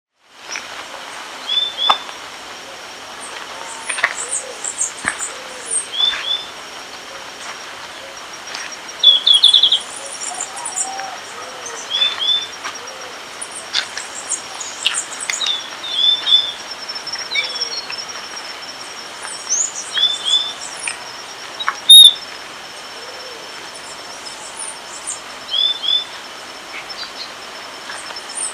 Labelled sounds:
Velvet-fronted Euphonia (Euphonia concinna)
- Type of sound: song
- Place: Finca Agroturistica Dulima, LLanitos, Ibague, Tolima, Colombia
- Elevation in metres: 1700
- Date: 2021-12-19 11:55